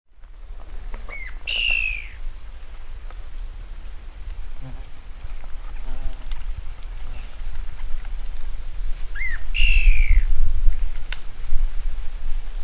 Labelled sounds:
Riparian Antbird (Cercomacroides fuscicauda)
- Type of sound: song
- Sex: female, male
- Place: Patria, Manu Road, Cusco, Peru
- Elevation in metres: 850
- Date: 2010-07-03 12:00
- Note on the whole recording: Male, possibly after playback. Female (not seen) gives a single whistle after last two of male's songs